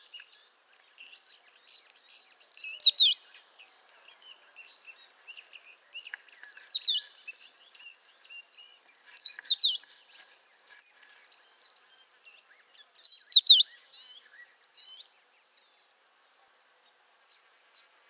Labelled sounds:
Verdin (Auriparus flaviceps)
- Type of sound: song